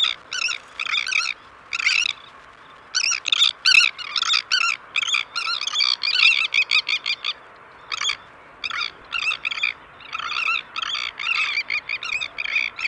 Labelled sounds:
Elegant Tern (Thalasseus elegans)
- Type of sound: flight call